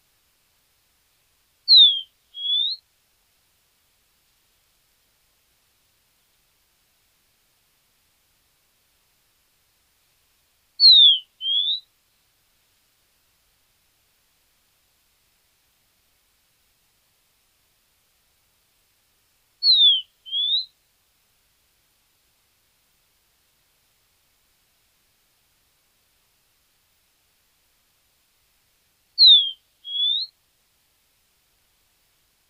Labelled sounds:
Chocolate-vented Tyrant (Neoxolmis rufiventris)